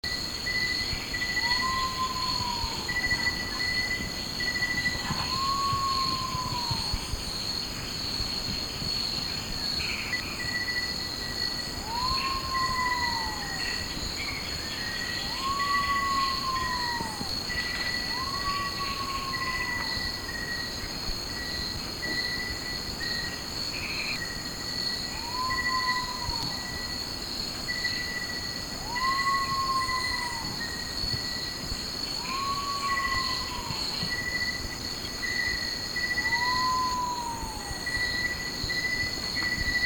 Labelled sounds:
Philippine Eagle-Owl (Bubo philippensis)
- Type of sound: call
- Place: Luzon: University of the Philippines Los BaÐos campus; International Rice Institute, Philippines
- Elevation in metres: 100
- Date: 1985-03-13 01:00
- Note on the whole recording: Tall forest at foot of Mount Makiling